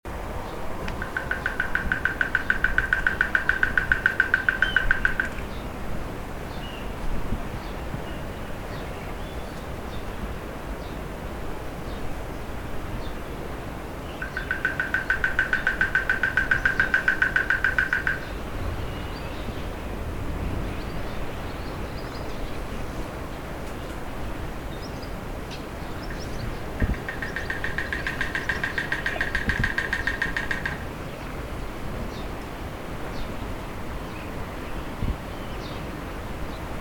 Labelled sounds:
Speckled Piculet (Picumnus innominatus)
- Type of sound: drumming
- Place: 浙江, China
- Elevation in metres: 60
- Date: 2024-04-23 12:40